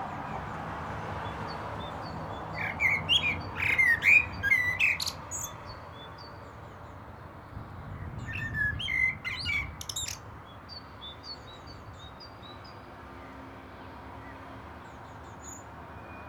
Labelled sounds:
Common Blackbird (Turdus merula)